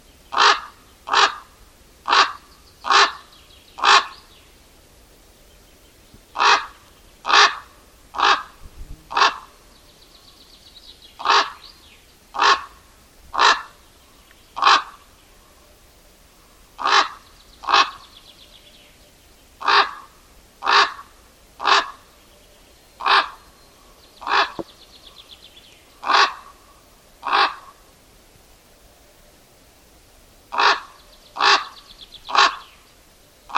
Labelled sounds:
Northern Raven (Corvus corax)
- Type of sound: call